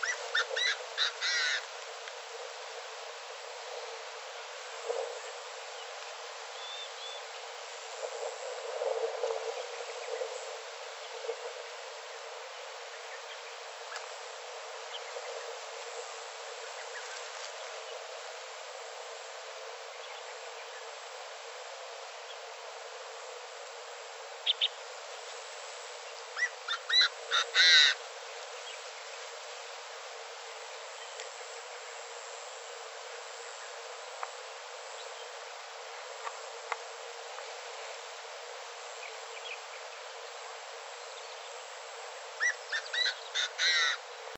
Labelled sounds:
Chinese Francolin (Francolinus pintadeanus)
- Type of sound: song